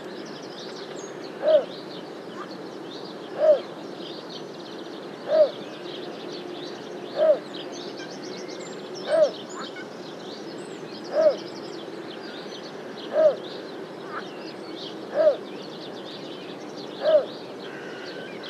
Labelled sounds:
Little Bittern (Ixobrychus minutus)
- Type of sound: song